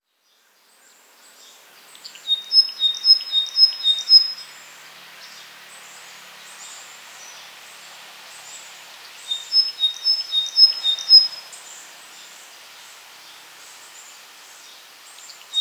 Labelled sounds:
Forest Wagtail (Dendronanthus indicus)
- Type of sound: song
- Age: adult, juvenile
- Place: 京拉线, Beijing, China
- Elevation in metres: 500
- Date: 2023-06-30 09:05
- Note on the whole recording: Bird singing on an empty branch about 15 meters from the ground in a small patch of forest by the village. same individual and at the same spot as in XC814057